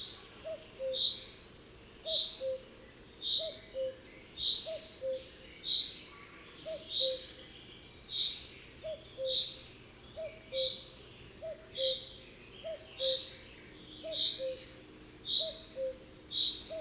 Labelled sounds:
Common Chaffinch (Fringilla coelebs)
- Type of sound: call
- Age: adult
- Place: Arrondissement de Commercy (near Lachaussée), Meuse, Grand Est, France
- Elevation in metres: 220
- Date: 2023-06-05 11:00
- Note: Territorial call +6dB